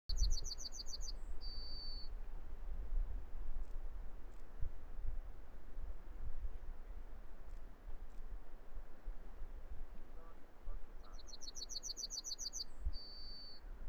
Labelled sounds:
Yellowhammer (Emberiza citrinella)
- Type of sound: song
- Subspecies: erythrogenys
- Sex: male
- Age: adult
- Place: Altay Prefecture, Xinjiang, China
- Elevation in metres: 650
- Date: 2023-04-22 18:00